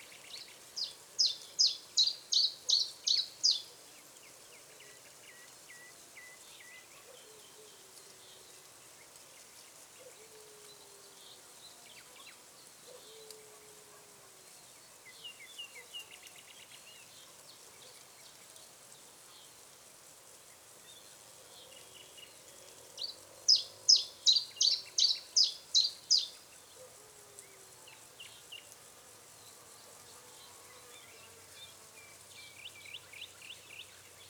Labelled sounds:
Common Chiffchaff (Phylloscopus collybita)
- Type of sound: song